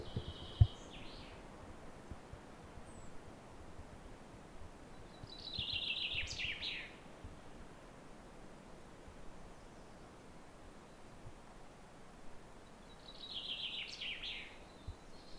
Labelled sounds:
Common Chaffinch (Fringilla coelebs)
- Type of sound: song
- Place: Rum Ferry Terminal, Highland Council, Scotland, United Kingdom
- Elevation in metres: 20
- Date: 2021-03-20 09:58